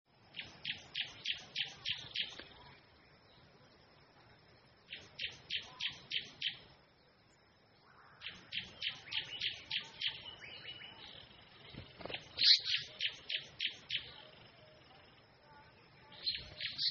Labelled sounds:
Grey-backed Camaroptera (Camaroptera brevicaudata)
- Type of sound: call
- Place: Mandegee farm, oloitoktok, Kenya
- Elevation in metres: 1500
- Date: 2024-01-03 17:43